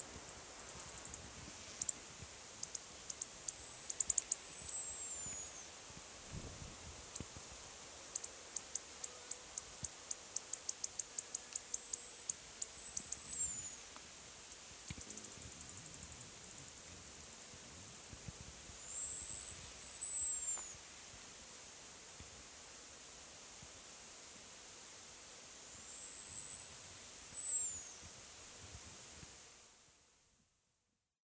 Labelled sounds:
Costa's Hummingbird (Calypte costae)
- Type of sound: flight display